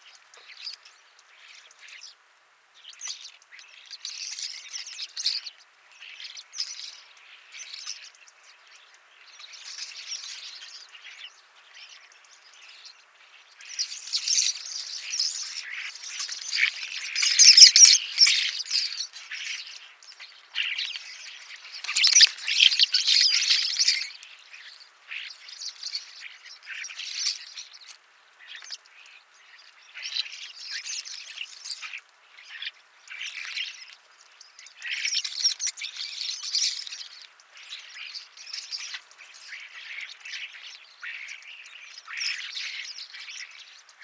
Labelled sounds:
Common Starling (Sturnus vulgaris)